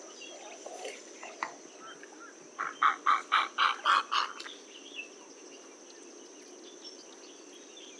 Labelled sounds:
Purple Heron (Ardea purpurea)
- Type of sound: alarm call, flight call
- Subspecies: manilensis
- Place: Mai Po Nature Reserve, New Territories, Hong Kong, China
- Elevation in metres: 10
- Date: 2021-11-19 10:00
- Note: One bird flushed. 8dB NR, 24dB HP 300Hz